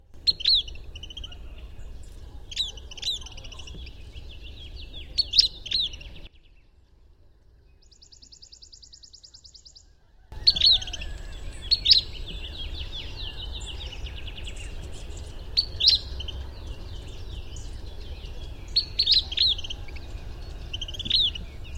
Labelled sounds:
Buff-breasted Flycatcher (Empidonax fulvifrons)
- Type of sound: song
- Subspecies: rubicundus
- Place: Isla de las aves, Atlacomulco, Estado de México, Mexico
- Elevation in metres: 2700
- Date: 2017-06-23 08:30
- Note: wildtronics mono amplified DR05 modified with Audacity, normalize part with Buuf b Fl song and left the spizella passerina part without